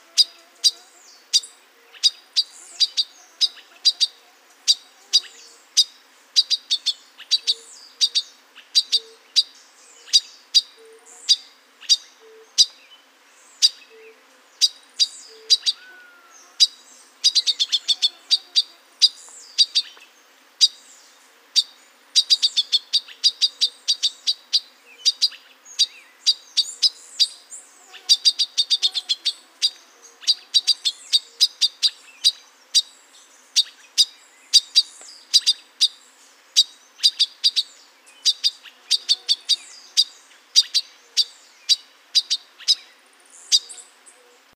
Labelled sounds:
Huallaga Tanager (Ramphocelus melanogaster)
- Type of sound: call